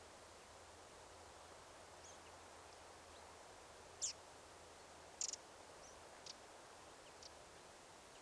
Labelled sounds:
Eurasian Wren (Troglodytes troglodytes)
- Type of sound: alarm call, flight call, outburst call
- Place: Armorique Natural Regional Park (near Ouessant), Finistère, Bretagne, France
- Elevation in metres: 30
- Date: 2018-10-30 09:00